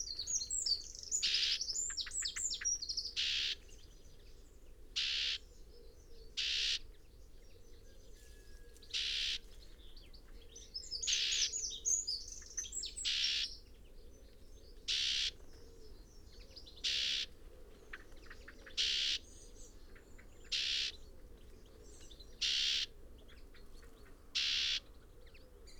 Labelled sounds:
Common Whitethroat (Curruca communis)
- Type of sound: call
- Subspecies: communis
- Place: Ryedale District (near West Lutton), North Yorkshire, England, United Kingdom
- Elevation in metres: 90
- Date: 2018-07-30 06:16